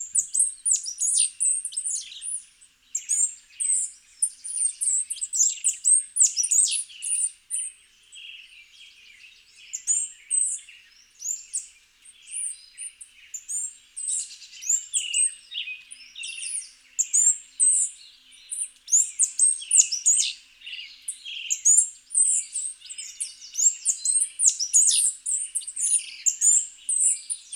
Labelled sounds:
Green-striped Brushfinch (Arremon virenticeps)
- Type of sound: song
- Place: Parque las maravillas, Topilejo, Mexico
- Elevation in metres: 2900
- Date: 2018-06-10 08:00